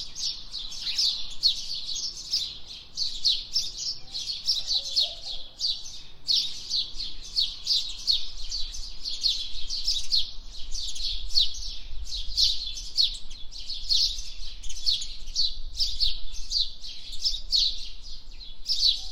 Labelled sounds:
House Sparrow (Passer domesticus)